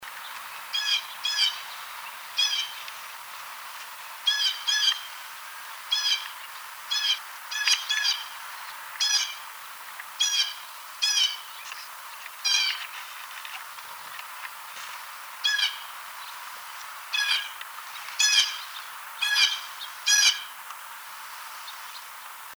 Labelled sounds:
Blue Jay (Cyanocitta cristata)
- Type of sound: call
- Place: Glenridge Parkway, Montclair, Essex County, NJ, United States
- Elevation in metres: 50
- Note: One of the first recordings I ever made. Actually not all that bad considering the equipment I had! This 'do-it' call is one of the characteristic calls of Blue Jays at this site